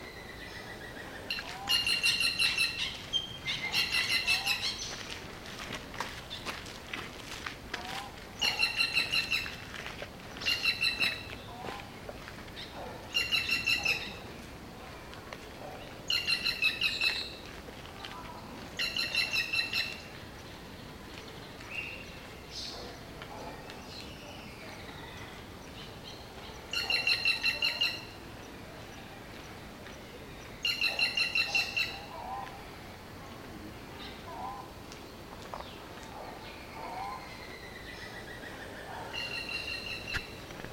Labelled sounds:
Green Jay (Cyanocorax luxuosus)
- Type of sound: call
- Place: Reserva del Merendón, Sendero de la Coca Cola. San Pedro Sula, Cortés, Honduras
- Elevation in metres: 360
- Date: 2014-06-01 08:30